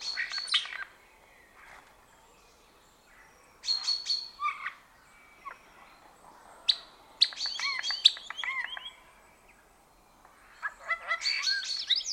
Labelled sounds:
Common Starling (Sturnus vulgaris)
- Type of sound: song